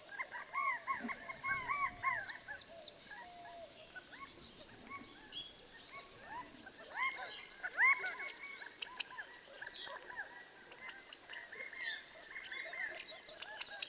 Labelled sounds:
California Quail (Callipepla californica)